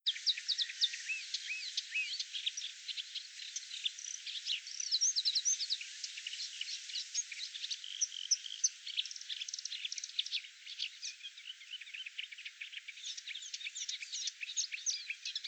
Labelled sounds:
Marsh Warbler (Acrocephalus palustris)
- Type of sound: song
- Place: Maarssen, Maarssen, Utrecht, Netherlands
- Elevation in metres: 0
- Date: 2015-05-12 14:18